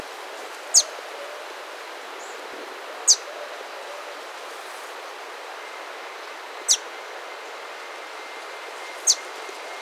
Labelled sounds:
Green Honeycreeper (Chlorophanes spiza)
- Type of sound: song
- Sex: female
- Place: Serranía Sadiri, Madidi NP, La Paz, Bolivia
- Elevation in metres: 800
- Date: 2017-11-07 09:30
- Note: Low-pass filtered at 400 Hz